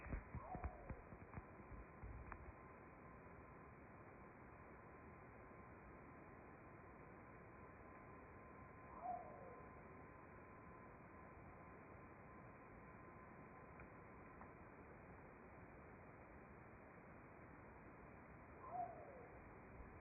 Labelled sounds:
Long-tailed Potoo (Nyctibius aethereus)
- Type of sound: song
- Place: Parque Nacional Iguazú., Argentina
- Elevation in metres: 240
- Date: 2023-11-19 21:40
- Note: Recorded the bird's spontaneous vocalizations in its habitual location, obscured by vegetation and unseen. Likely perched on a nearby snag. Conditions: clear night with a high, crescent moon at the time of recording